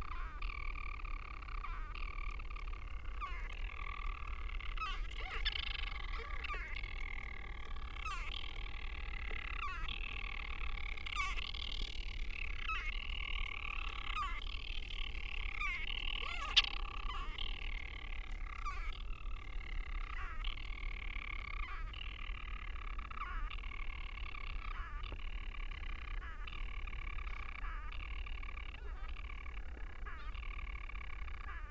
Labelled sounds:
European Storm Petrel (Hydrobates pelagicus)
- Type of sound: song